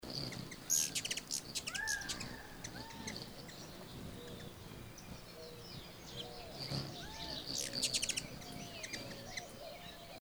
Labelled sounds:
Black-chinned Hummingbird (Archilochus alexandri)
- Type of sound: call, chase call
- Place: Portal, Arizona, United States
- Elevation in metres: 1400
- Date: 2009-05-29 18:30